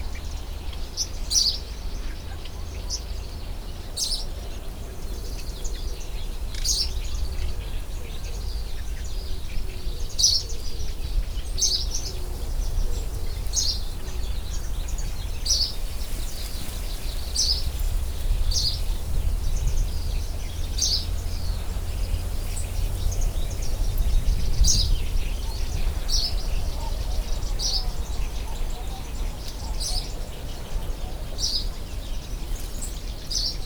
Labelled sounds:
Two-barred Warbler (Phylloscopus plumbeitarsus)
- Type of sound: call